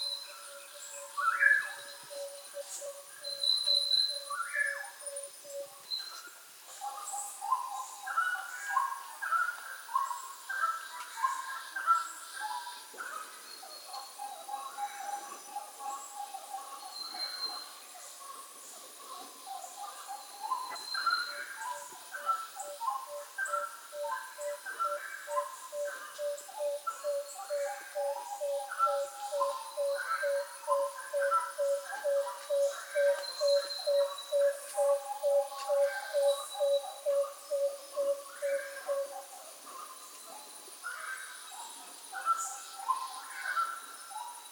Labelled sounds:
Tawny-bellied Screech Owl (Megascops watsonii)
- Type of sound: song